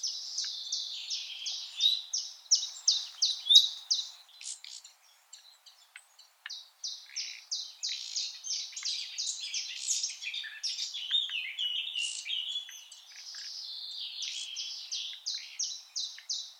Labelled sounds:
Common Nightingale (Luscinia megarhynchos)